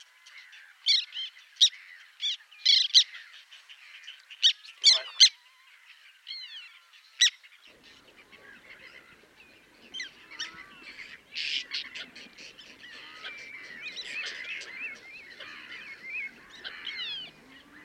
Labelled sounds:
Whiskered Tern (Chlidonias hybrida)